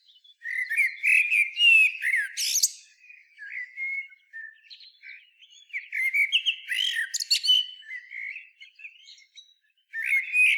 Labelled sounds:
Common Blackbird (Turdus merula)
- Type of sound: song